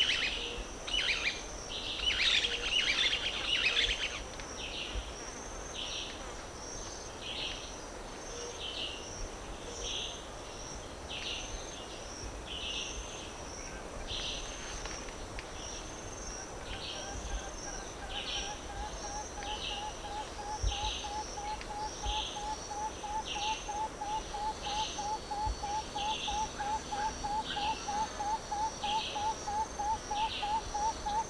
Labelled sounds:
Spotted Bamboowren (Psilorhamphus guttatus)
- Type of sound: song
- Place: Sao Paulo; Fazenda Angelim, near Ubatuba, Brazil
- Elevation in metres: 100
- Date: 1997-12-24
- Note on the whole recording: Previously published on AVoCet as AV8215. Certainty: 100%. ID determined by: not specifically indicated; recordist normally sees birds recorded and indicates if any question; matches XC cuts. GPS: xeno-canto